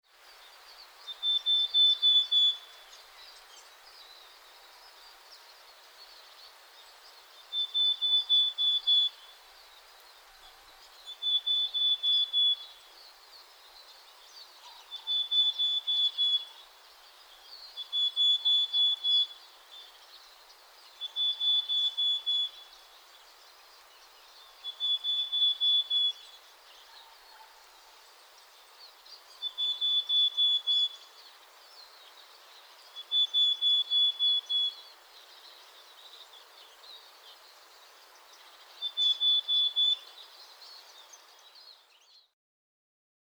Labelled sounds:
Willow Tit (Poecile montanus)
- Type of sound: song
- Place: Gmina Lipowiec Kościelny, mławski, mazowieckie, Poland
- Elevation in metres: 160
- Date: 2017-02-27 10:00